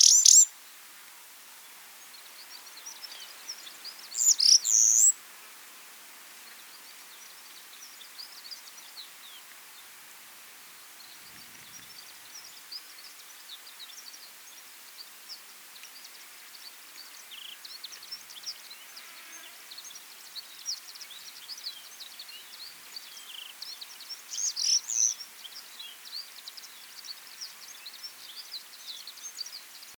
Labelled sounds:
Fiscal Flycatcher (Melaenornis silens)
- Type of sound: song